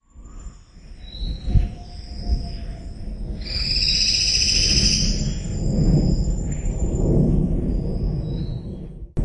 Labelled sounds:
Buff-rumped Woodpecker (Meiglyptes tristis)
- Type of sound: call
- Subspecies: grammithorax
- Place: Johor, Panti Forest Reserve, Malaysia
- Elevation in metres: 30
- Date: 2014-01-18 09:00